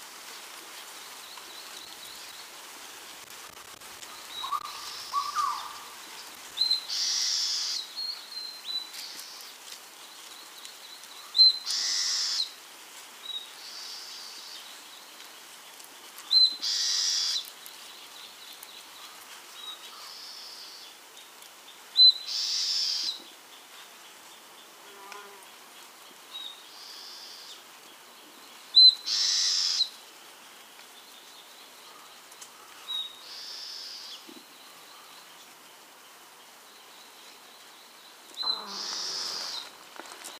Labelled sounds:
Ochre-rumped Antbird (Drymophila ochropyga)